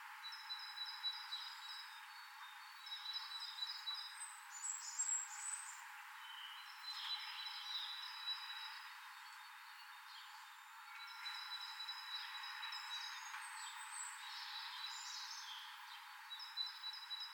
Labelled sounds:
Great Tit (Parus major)
- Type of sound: call